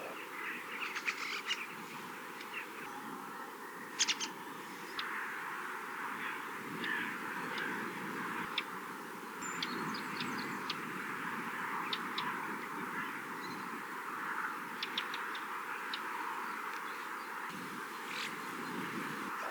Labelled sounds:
Ring Ouzel (Turdus torquatus)
- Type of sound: alarm call, call
- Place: Zwevegem, West-Vlaanderen, Vlaams Gewest, Belgium
- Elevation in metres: 60
- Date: 2015-04-11 10:00